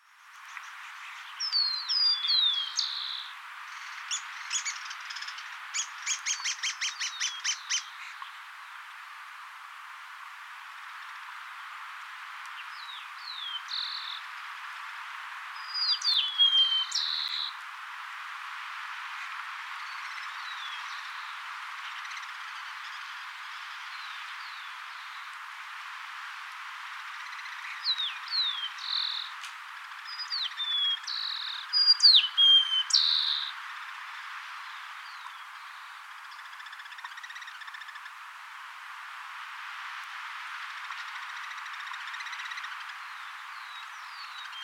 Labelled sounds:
Pied-crested Tit-Tyrant (Anairetes reguloides)
- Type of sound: Contact call
- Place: Cuya, Arica, Región de Tarapacá, Chile
- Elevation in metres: 110
- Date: 2016-12-15 14:00